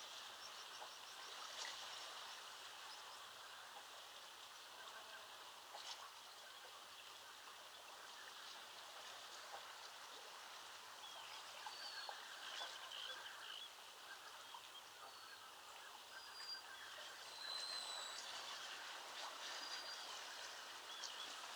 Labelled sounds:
Black Guillemot (Cepphus grylle)